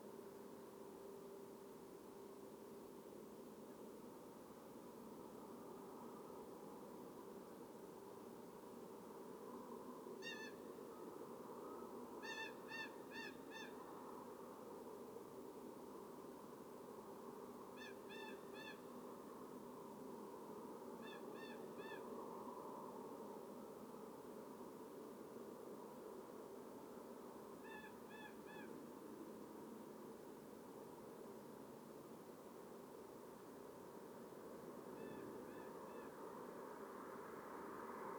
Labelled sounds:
Eurasian Coot (Fulica atra)
- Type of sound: nocturnal flight call